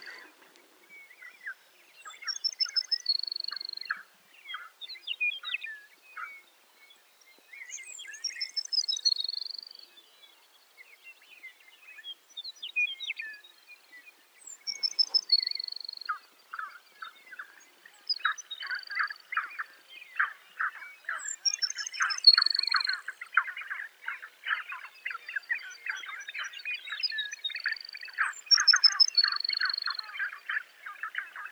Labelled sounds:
Baird's Sparrow (Centronyx bairdii)
- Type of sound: song